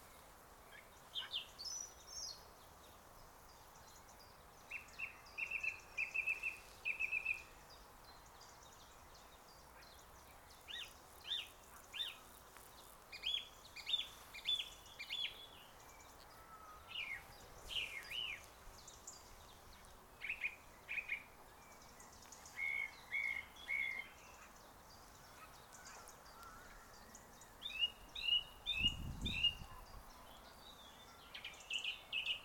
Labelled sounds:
Song Thrush (Turdus philomelos)